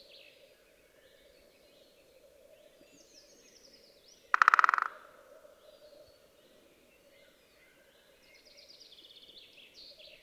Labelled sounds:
Great Spotted Woodpecker (Dendrocopos major)
- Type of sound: drumming